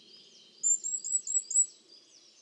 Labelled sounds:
Common Firecrest (Regulus ignicapilla)
- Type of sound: call
- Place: Grande-Rivière Château, Jura, Bourgogne-Franche-Comté, France
- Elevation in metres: 900
- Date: 2021-04-18 09:30